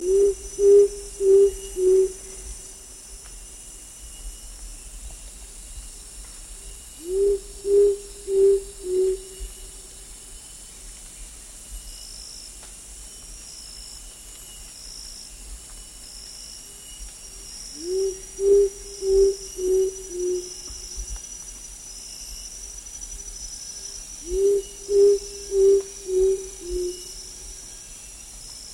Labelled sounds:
Short-toed Coucal (Centropus rectunguis)
- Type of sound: song
- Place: Sungai Wain Protection Forest, East Kalimantan, Borneo, Indonesia
- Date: 2001-12-22
- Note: Previously published on AVoCet as AV4944. Certainty: 100%. ID determined by: not seen [Ed.: good match for XC 19117 but not for any C. sinensis song]. GPS: xeno-canto. Habitat: in a very dense thicket above water in a swampy part of the forest